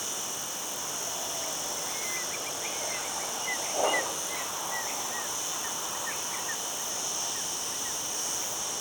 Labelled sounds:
Short-toed Snake Eagle (Circaetus gallicus)
- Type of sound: flight call
- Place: Santa Maria (near Tavira), Tavira, Faro, Portugal
- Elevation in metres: 0
- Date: 2020-07-31 15:53